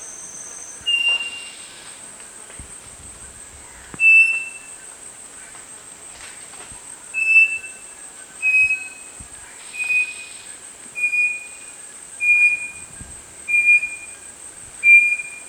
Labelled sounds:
Southern Nightingale-Wren (Microcerculus marginatus)
- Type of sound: song